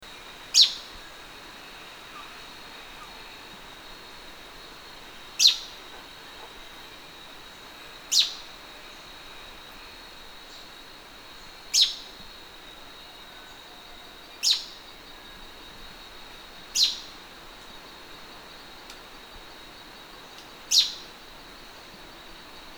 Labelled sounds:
Black-faced Antbird (Myrmoborus myotherinus)
- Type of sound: call
- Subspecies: elegans
- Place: Wildsumaco, 5km NW Guagua Sumaco, Napo, Ecuador
- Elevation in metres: 1300
- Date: 2011-01-26 07:00
- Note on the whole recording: natural vocalization; calls from a male bird